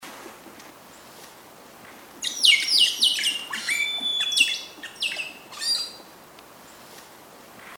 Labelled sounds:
Red-bellied Grackle (Hypopyrrhus pyrohypogaster)
- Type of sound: call, song, subsong
- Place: Plan del Rio Tarqui, Colombia
- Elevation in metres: 1500
- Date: 2021-01-08 16:00